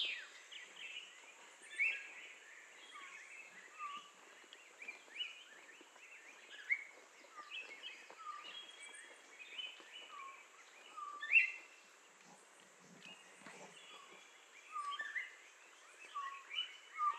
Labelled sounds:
Resplendent Quetzal (Pharomachrus mocinno)